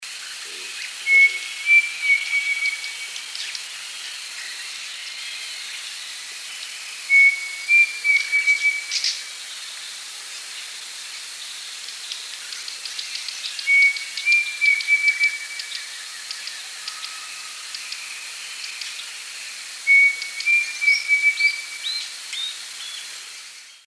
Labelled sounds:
Pavonine Cuckoo (Dromococcyx pavoninus)
- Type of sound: song
- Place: Intervales State Park. Residential area, Brazil
- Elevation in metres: 830
- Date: 1997-08-20 17:48
- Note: In montane forest, on the other side of the lake